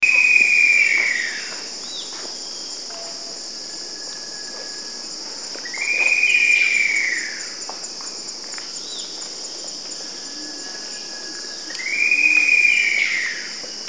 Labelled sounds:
Yellow-billed Kingfisher (Syma torotoro)
- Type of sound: call
- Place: Taman Wisata, Sorong, Indonesia
- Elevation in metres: 21
- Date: 2019-08-08 6:45
- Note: HABITAT: calling from the rainforest canopy